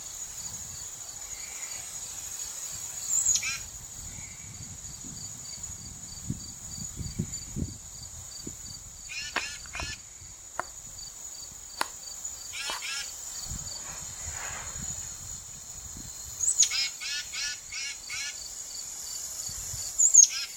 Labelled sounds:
Tufted Titmouse (Baeolophus bicolor)
- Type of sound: call
- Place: Green Township (near Cincinnati), Hamilton County, Ohio, United States
- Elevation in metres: 260
- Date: 2021-09-07 11:00
- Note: Bird calling from low in dense understory. Noise reduction and high-pass filter applied